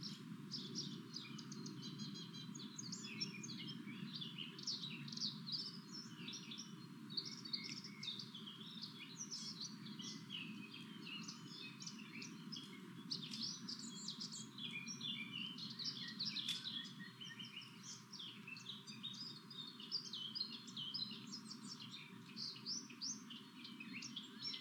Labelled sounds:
Eurasian Blackcap (Sylvia atricapilla)
- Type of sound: song
- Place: Bobingen / Schwettinger -in Bayern, Germany
- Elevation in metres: 516
- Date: 2022-04-13